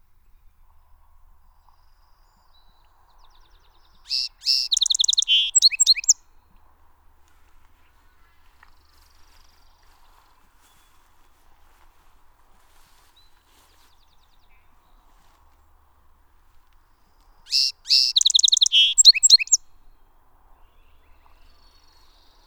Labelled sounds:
Song Sparrow (Melospiza melodia)
- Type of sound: song